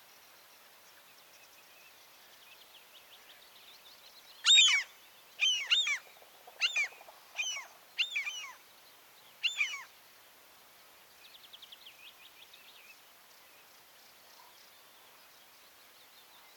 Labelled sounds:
Common Gull (Larus canus)
- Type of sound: alarm call